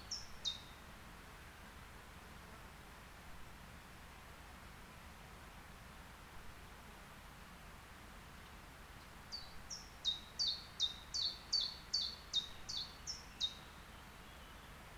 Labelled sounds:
Common Chiffchaff (Phylloscopus collybita)